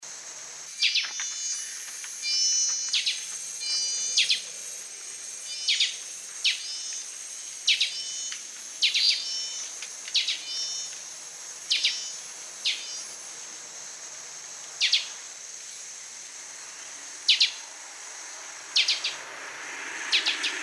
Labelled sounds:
Fulvous-crested Tanager (Tachyphonus surinamus)
- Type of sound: call
- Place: Igarapé Nambuaí, Parque Nacional da Amazônia, Itaituba, Pará, Brazil
- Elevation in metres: 80
- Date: 2012-08-05 14:45
- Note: DCB 661-22